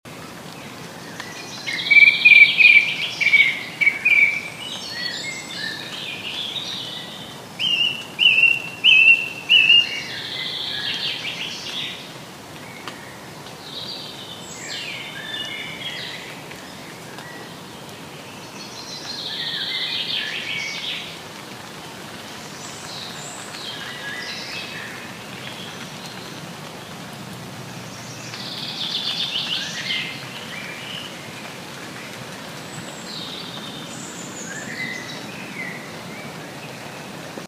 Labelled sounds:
Song Thrush (Turdus philomelos)
- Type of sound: call, song
- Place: Oder-Spree (near Grünheide (Mark)), Brandenburg, Germany
- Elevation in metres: 40
- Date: 2017-05-07 17:30